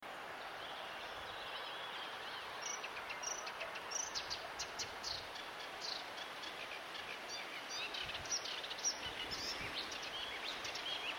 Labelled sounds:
Eurasian Reed Warbler (Acrocephalus scirpaceus)
- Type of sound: song
- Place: Tierra de Alba, Salamanca (near Alba de Tormes), Salamanca, Castilla y León, Spain
- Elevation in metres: 800
- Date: 2021-05-19 10:00
- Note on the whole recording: Graveras al lado del Rio Tormes